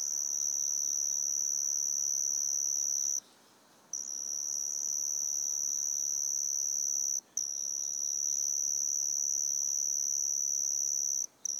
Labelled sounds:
Polionemobius taprobanense
- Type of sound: calling song